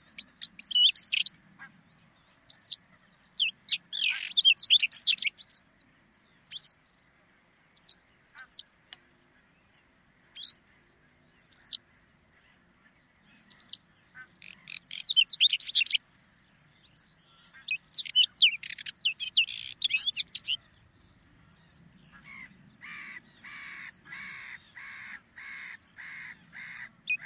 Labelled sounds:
Whinchat (Saxicola rubetra)